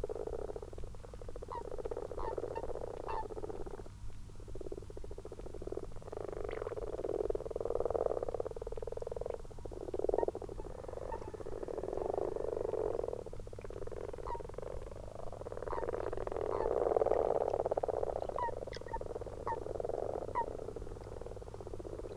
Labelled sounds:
Common Frog (Rana temporaria)
- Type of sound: advertisement call